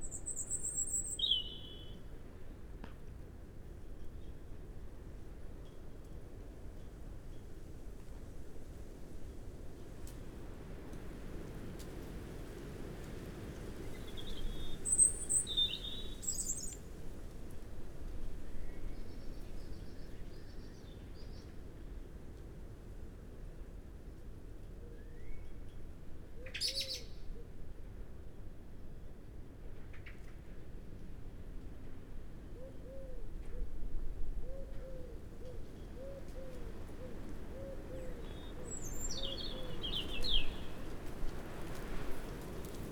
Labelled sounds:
European Robin (Erithacus rubecula)
- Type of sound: song